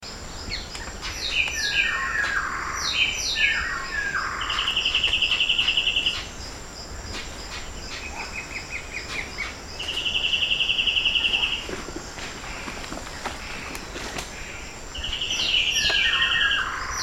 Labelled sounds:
Trilling Gnatwren (Ramphocaenus melanurus)
- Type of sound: song
- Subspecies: amazonum
- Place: Novo Repartimento, Pará, Brazil
- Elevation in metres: 90
- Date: 2015-01-16 08:30